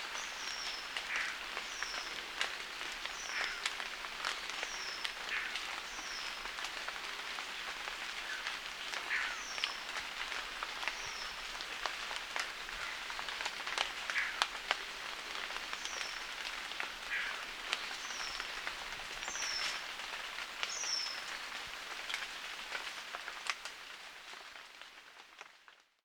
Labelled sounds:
Mountain Wren (Troglodytes solstitialis)
- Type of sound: call